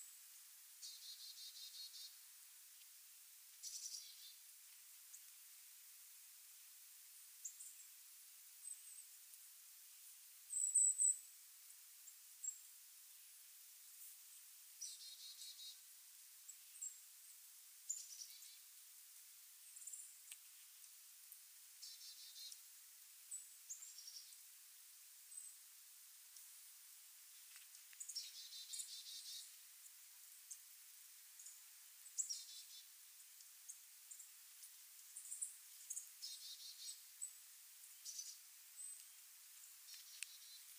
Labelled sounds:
Carolina Chickadee (Poecile carolinensis)
- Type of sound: call, 'chickadee' call
- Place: Dover, Kent County, Delaware, United States
- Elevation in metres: 10
- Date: 2015-11-29 12:00